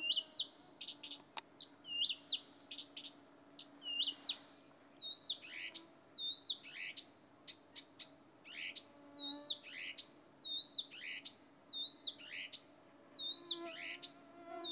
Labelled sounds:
Blyth's Reed Warbler (Acrocephalus dumetorum)
- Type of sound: song